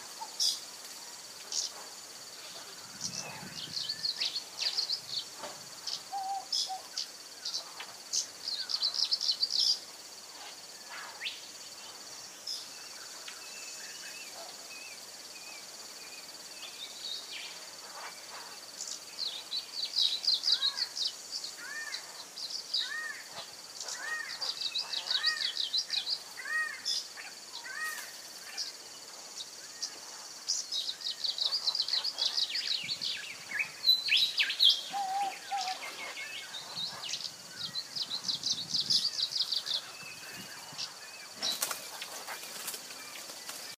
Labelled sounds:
Kamchatka Leaf Warbler (Phylloscopus examinandus)